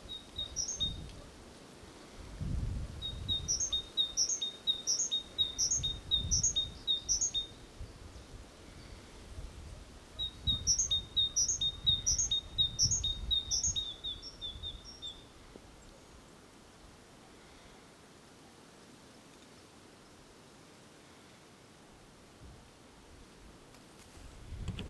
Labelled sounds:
Great Tit (Parus major)
- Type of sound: song